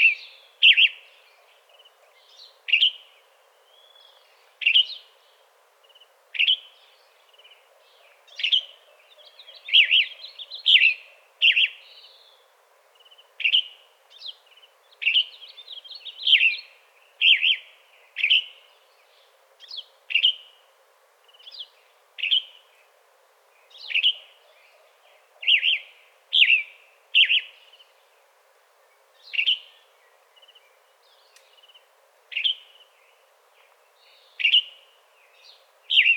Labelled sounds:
Flame-colored Tanager (Piranga bidentata)
- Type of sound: song